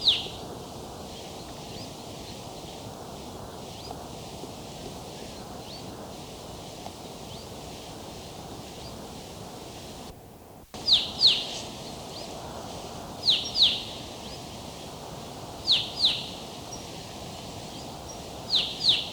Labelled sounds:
Turquoise Jay (Cyanolyca turcosa)
- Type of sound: ? call